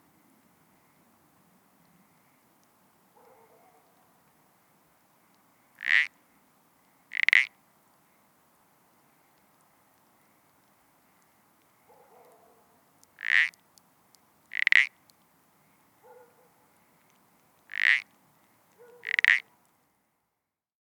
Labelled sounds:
Parsley Frog (Pelodytes punctatus)
- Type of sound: advertisement call